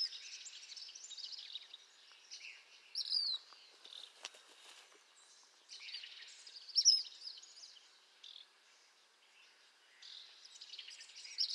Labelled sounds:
Black Phoebe (Sayornis nigricans)
- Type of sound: song